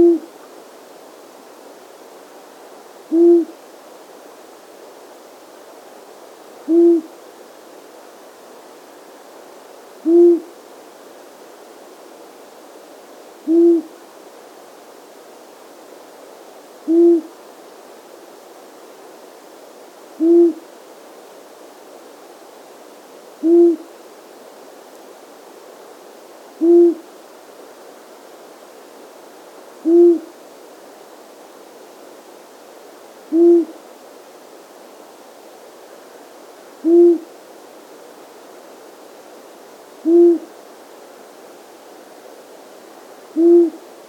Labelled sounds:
Long-eared Owl (Asio otus)
- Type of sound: song